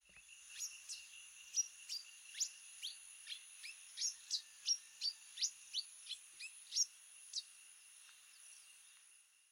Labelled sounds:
Pin-tailed Whydah (Vidua macroura)
- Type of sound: song
- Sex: male
- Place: Wulki Farm, Careysburg, Montserrado, Liberia
- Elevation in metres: 30
- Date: 2015-08-23 15:30
- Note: Male singing while flying around. 3-4 females also present, but not calling. Same bird as XC269920